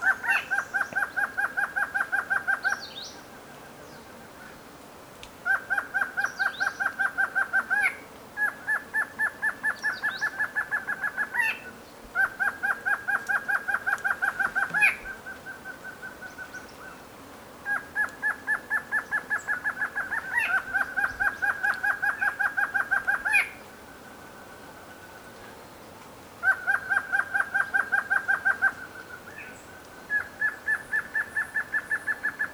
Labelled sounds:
Black-crowned Antshrike (Thamnophilus atrinucha)